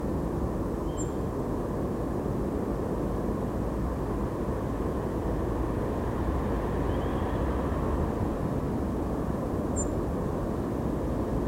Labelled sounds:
European Robin (Erithacus rubecula)
- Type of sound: flight call, nocturnal flight call
- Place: Chesterton, Cambridge, United Kingdom
- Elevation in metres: 10
- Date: 2019-03-02 00:54
- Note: Two calls